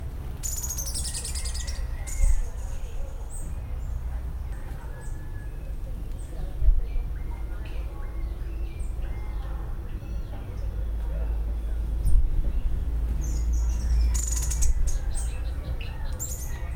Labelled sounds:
Bronze-tailed Plumeleteer (Chalybura urochrysia)
- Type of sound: song
- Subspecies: melanorrhoa
- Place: Copes Casa La Union, Costa Rica
- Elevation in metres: 100
- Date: 2022-04-12 08:00